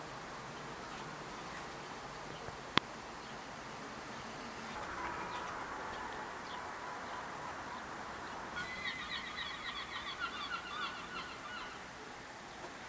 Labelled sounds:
American Herring Gull (Larus smithsonianus)
- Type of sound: call